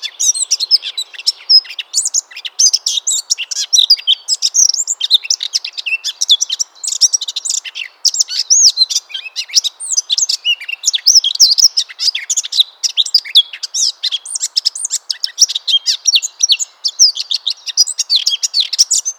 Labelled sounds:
Eurasian Blackcap (Sylvia atricapilla)
- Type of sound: subsong